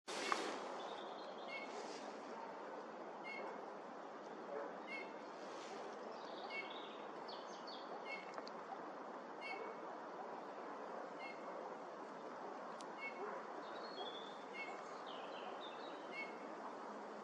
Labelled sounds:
Eurasian Bullfinch (Pyrrhula pyrrhula)
- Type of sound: call
- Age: adult
- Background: European Robin (Erithacus rubecula)
- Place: Arcisate, Varese, Lombardy, Italy
- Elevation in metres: 380
- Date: 2020-03-04 17:00